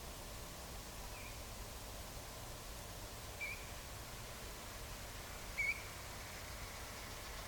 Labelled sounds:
European Golden Plover (Pluvialis apricaria)
- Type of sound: nocturnal flight call
- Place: Arrondissement de Poitiers (near Liniers), Vienne, Nouvelle-Aquitaine, France
- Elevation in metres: 130
- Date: 2022-02-08 21:30